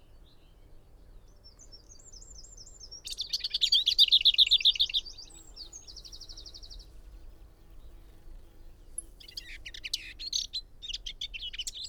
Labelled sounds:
Lesser Whitethroat (Curruca curruca)